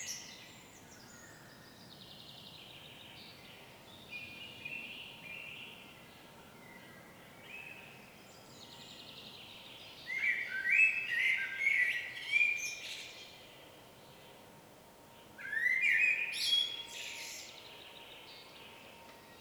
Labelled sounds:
Common Blackbird (Turdus merula)
- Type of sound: song